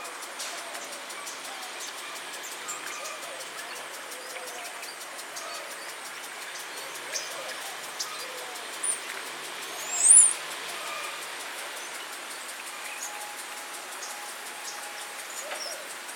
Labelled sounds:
Bronzed Cowbird (Molothrus aeneus)